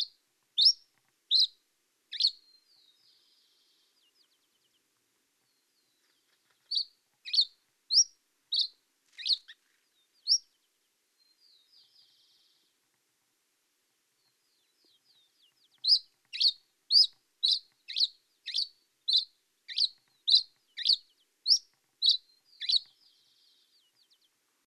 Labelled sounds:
Patagonian Sierra Finch (Phrygilus patagonicus)
- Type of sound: call and song